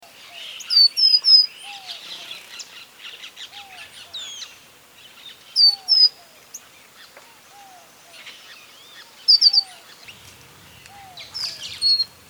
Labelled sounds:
Scrub Euphonia (Euphonia affinis)
- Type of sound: song
- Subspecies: affinis
- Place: La Ensenada Lodge, Puntarenas, Costa Rica
- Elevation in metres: 20
- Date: 2019-02-06